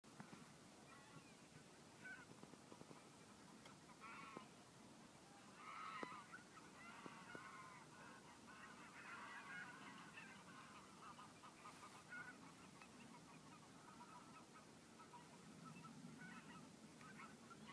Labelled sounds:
Greylag Goose (Anser anser)
- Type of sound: call
- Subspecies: anser
- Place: Fiscaglia, Provincia di Ferrara, Emilia-Romagna, Italy
- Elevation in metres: 0
- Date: 2017-01-04 15:30
- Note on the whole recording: Birds eating in a field. The flock was composed by Greylag G. (700) and Greater White Fronted G. (130)